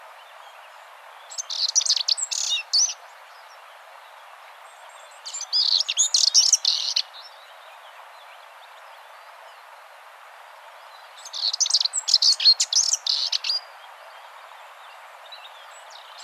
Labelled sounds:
Moltoni's Warbler (Curruca subalpina)
- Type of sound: song
- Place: Arbus, Provincia del Medio Campidano, Sardegna, Italy
- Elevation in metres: 10
- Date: 2017-05-12 17:30